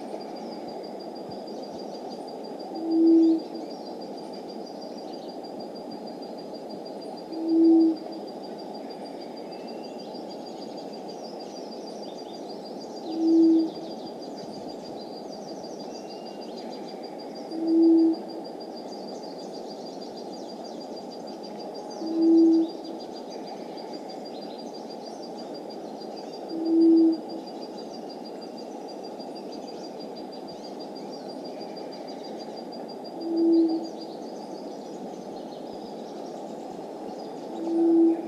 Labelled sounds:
White-throated Quail-Dove (Zentrygon frenata)
- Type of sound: song